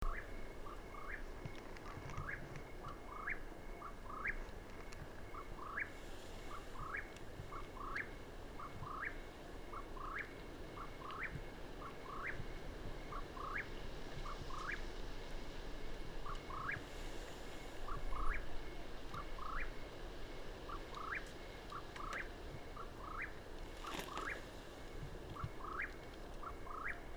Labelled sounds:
Mexican Whip-poor-will (Antrostomus arizonae)
- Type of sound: song
- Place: Portal, Cochise County, Arizona, United States
- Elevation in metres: 1600
- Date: 2022-05-03 18:30